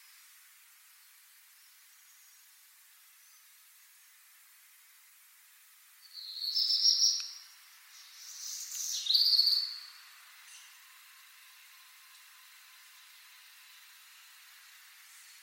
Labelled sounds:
Black Redstart (Phoenicurus ochruros)
- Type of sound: song